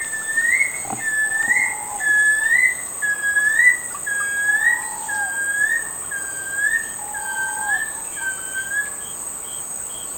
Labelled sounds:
Uniform Crake (Amaurolimnas concolor)
- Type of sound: song
- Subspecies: guatemalensis
- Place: Playa de Oro, Esmeraldas, Ecuador
- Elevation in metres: 200
- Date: 2011-08-03 13:00
- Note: In response to playback; bird seen